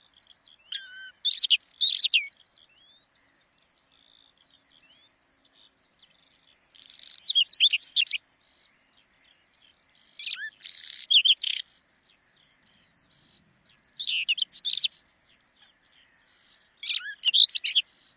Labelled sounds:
Whinchat (Saxicola rubetra)